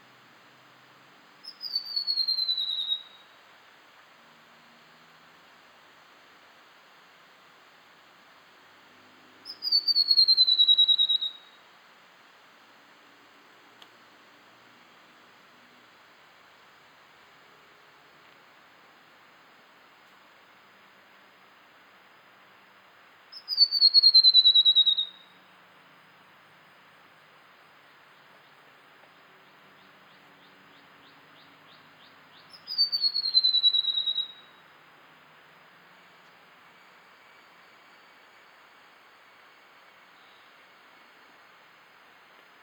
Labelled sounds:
Grey-throated Babbler (Stachyris nigriceps)
- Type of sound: song